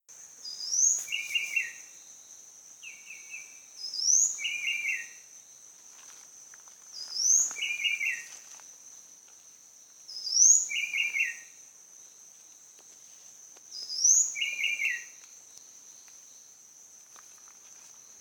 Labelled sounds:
White-breasted Wood Wren (Henicorhina leucosticta)
- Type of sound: song
- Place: Pipeline Road, Panama
- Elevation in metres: 70
- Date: 2014-01-09 9:30